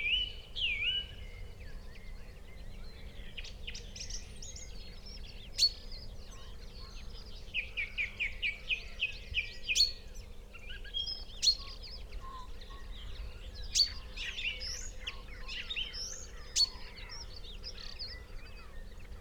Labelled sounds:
Song Thrush (Turdus philomelos)
- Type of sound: song